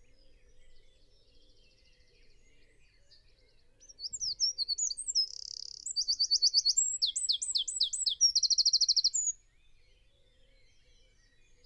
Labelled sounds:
Eurasian Wren (Troglodytes troglodytes)
- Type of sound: song